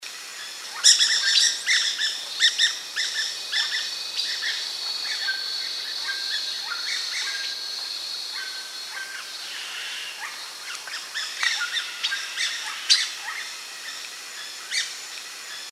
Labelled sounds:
Santarem Parakeet (Pyrrhura amazonum)
- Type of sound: flight call
- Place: Igarapé São José, Parque Nacional da Amazônia, Itaituba, Pará, Brazil
- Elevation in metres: 50
- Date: 2012-08-03 10:00
- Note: DCB 659-24